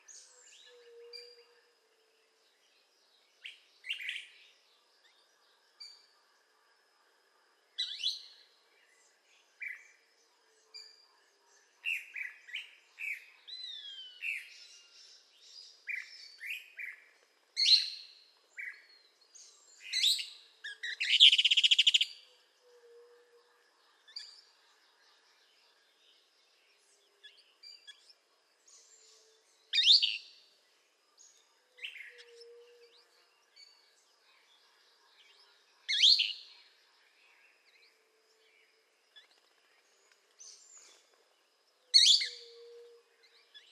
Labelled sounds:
Thick-billed Kingbird (Tyrannus crassirostris)
- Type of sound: call